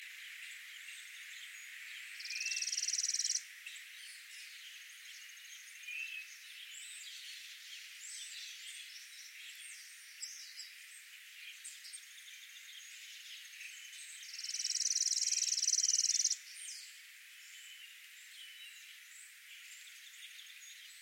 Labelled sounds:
Chipping Sparrow (Spizella passerina)
- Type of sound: song
- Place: Peterborough, Peterborough County, Ontario, Canada
- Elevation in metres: 220
- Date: 2015-04-14 07:30
- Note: First Chipping Sparrow of the season. Singing in yard (urban) moved from tree to spruce tree